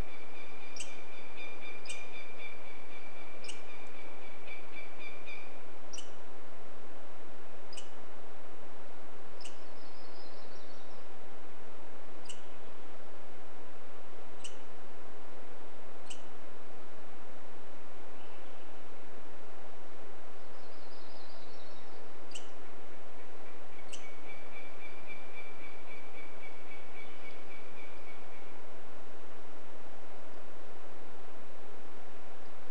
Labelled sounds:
Northern Goshawk (Accipiter gentilis)
- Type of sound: call